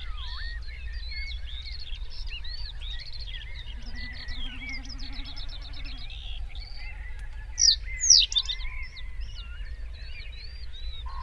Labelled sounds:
Common Reed Bunting (Emberiza schoeniclus)
- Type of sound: song